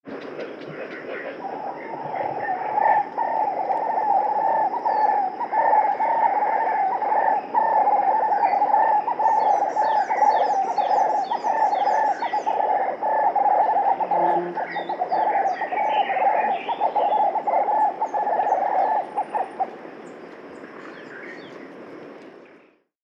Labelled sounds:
Ross's Turaco (Tauraco rossae)
- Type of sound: song
- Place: Kabompo gorge, North-Western province, Zambia
- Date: 2019-09-16 17:00